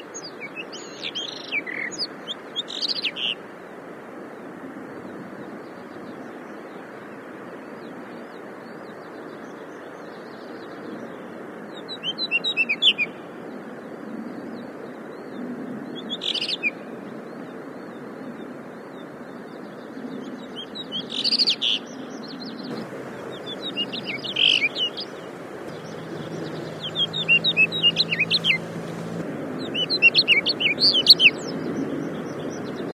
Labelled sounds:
Common Rock Thrush (Monticola saxatilis)